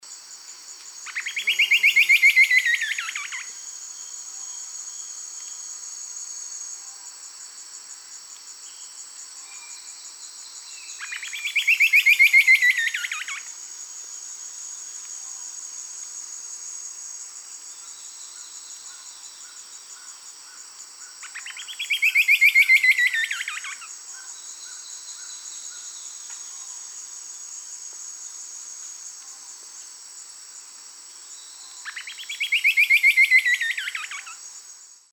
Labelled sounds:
Amazonian Barred Woodcreeper (Dendrocolaptes certhia)
- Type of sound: song
- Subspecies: concolor
- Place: Parque Nacional da Amazônia, Brazil
- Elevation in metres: 50
- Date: 2000-11-23 07:59